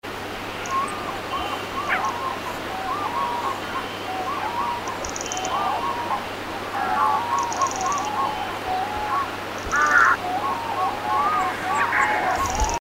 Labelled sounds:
Blue-fronted Redstart (Phoenicurus frontalis)
- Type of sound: call
- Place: Phobjika Valley, Wangdu Phodrang, Bhutan
- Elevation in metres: 2900
- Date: 2012-11-08 07:30